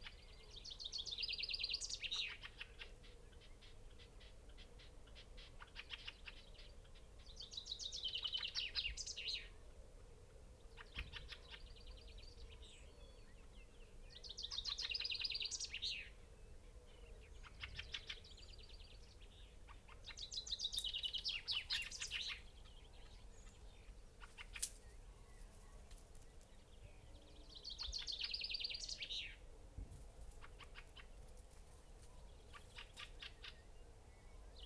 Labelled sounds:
Fieldfare (Turdus pilaris)